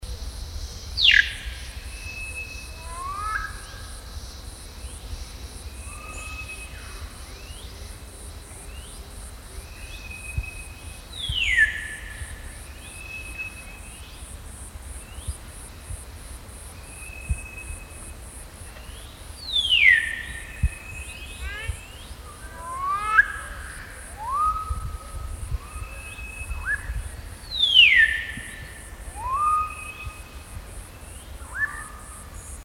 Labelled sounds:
Long-tailed Myna (Mino kreffti)
- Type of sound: call
- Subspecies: kreffti
- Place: Mt Austen, Guadalcanal, Solomon Islands
- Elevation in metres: 360
- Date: 2006-11-19 10:00
- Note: Tape ref. B 165-173